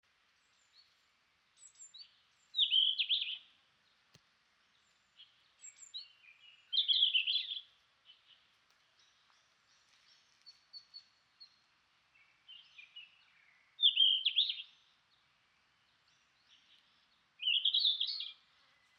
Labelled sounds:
Yellow-rumped Flycatcher (Ficedula zanthopygia)
- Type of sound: song
- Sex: male
- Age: adult
- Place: Shanghai, Shanghai Shi, Haiwan Forest Park, China
- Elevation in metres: 0
- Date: 2021-05-30 09:05